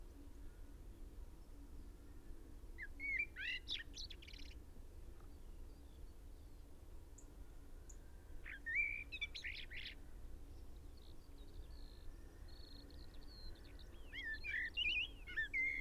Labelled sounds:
Common Blackbird (Turdus merula)
- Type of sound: song
- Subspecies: merula
- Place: Ryedale District (near Helperthorpe), North Yorkshire, England, United Kingdom
- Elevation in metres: 80
- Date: 2021-04-24 08:14